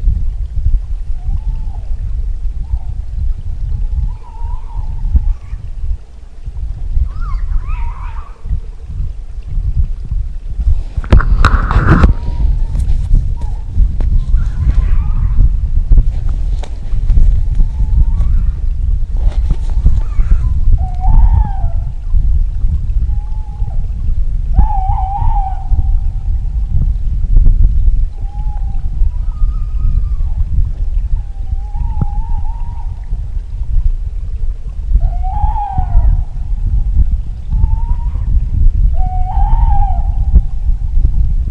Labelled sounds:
Tawny Owl (Strix aluco)